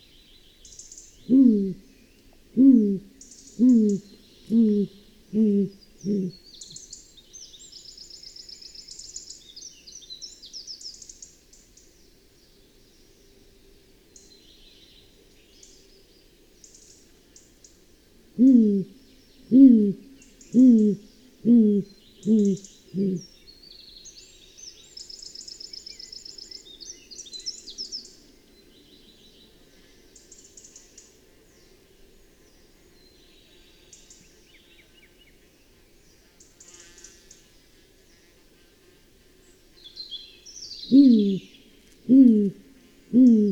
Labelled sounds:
Great Grey Owl (Strix nebulosa)
- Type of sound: song